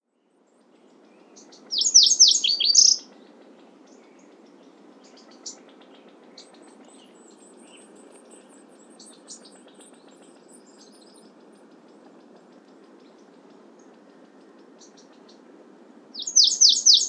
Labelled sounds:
American Yellow Warbler (Setophaga aestiva)
- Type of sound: song
- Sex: male
- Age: adult
- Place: Coon Creek Trail, Montana de Oro State Park, California, United States
- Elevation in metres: 50
- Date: 2021-05-02 10:44